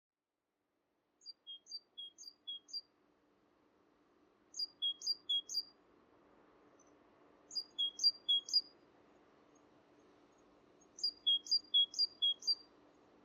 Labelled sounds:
Great Tit (Parus major)
- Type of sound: song
- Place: Arrondissement de Pau (near Mourenx), Pyrénées-Atlantiques, Nouvelle-Aquitaine, France
- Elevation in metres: 110
- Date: 2023-05-11 10:26